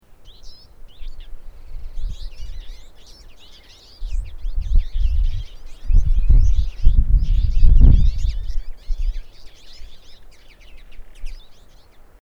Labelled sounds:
Twite (Linaria flavirostris)
- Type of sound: call, flight call
- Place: Quendale, Shetland Islands, Scotland, United Kingdom
- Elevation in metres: 40
- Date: 2023-02-13 09:30
- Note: Calls from flock of 40 birds at edge of quarry